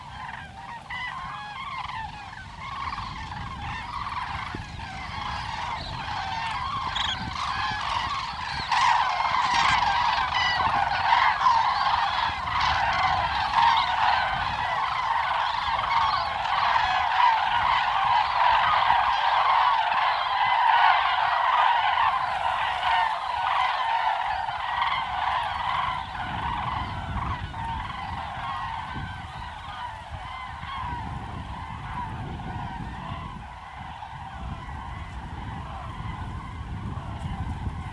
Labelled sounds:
Common Crane (Grus grus)
- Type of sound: call
- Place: Gmina Krzywiń (near Krzywiń), Kościan County, Greater Poland Voivodeship, Poland
- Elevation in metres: 70
- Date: 2021-09-18 19:10
- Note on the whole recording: Meadows in a small river valley. Communal roosting. Rain. Recorder Zoom H5 + Sennheiser MKE 600. No edit